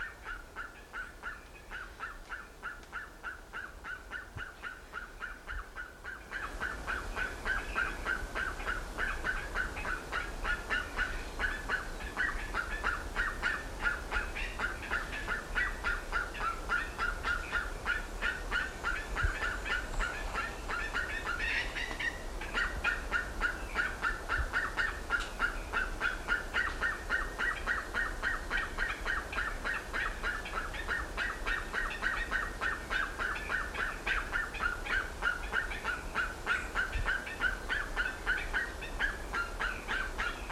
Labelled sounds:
Andean Guan (Penelope montagnii)